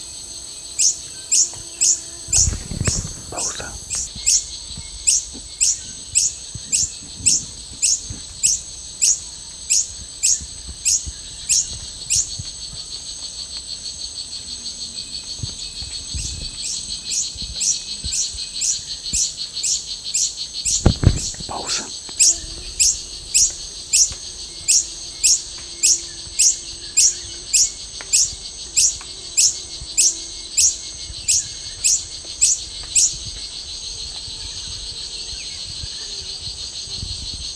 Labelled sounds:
Long-billed Hermit (Phaethornis longirostris)
- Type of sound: song